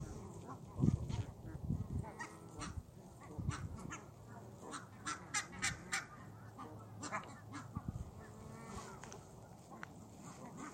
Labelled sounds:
Barnacle Goose (Branta leucopsis)
- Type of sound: call
- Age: adult
- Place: Stockholm, Stockholm Municipality, Stockholm County, Sweden
- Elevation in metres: 20
- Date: 2022-04-13 14:00
- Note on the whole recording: A part of about a hundred birds foraging on a grassfield